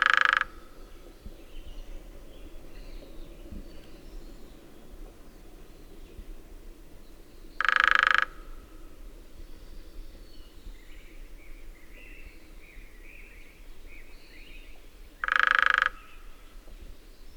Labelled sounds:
Arizona Woodpecker (Leuconotopicus arizonae)
- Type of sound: drumming